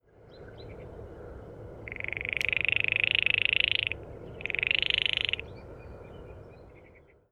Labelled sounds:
Baillon's Crake (Zapornia pusilla)
- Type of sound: song
- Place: La Garde, Var, Provence-Alpes-Côte d'Azur, France
- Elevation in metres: 20
- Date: 2021-04-20 06:30